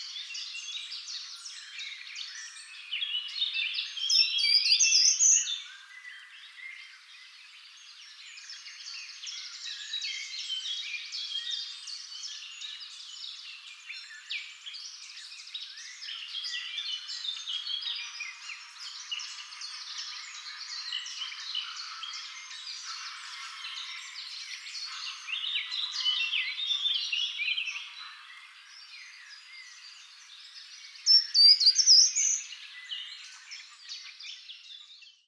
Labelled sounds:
Short-toed Treecreeper (Certhia brachydactyla)
- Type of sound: song